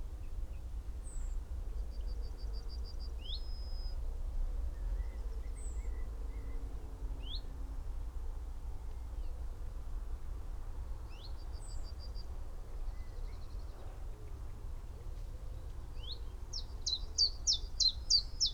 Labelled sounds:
Common Chiffchaff (Phylloscopus collybita)